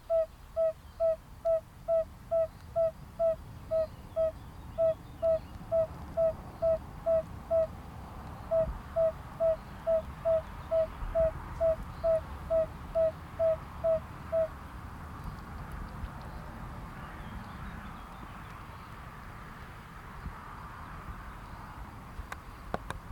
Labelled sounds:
Yellow-Bellied Toad (Bombina variegata)
- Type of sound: advertisement call